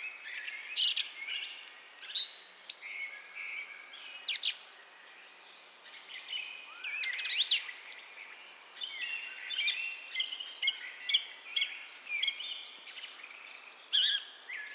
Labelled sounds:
Song Thrush (Turdus philomelos)
- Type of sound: song